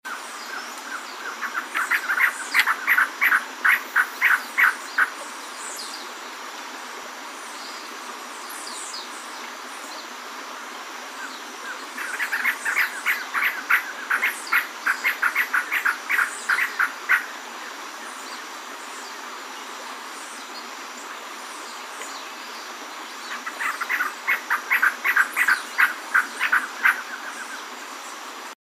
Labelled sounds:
Bananal Antbird (Cercomacra ferdinandi)
- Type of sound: song
- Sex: male
- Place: Nova Olinda, State of Tocantins, Brazil
- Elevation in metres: 240
- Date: 2019-02-10 08:00